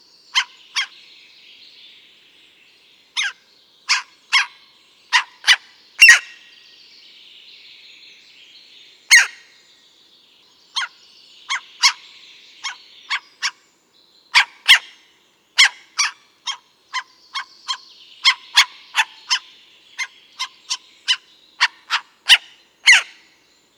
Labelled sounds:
European Green Woodpecker (Picus viridis)
- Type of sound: begging call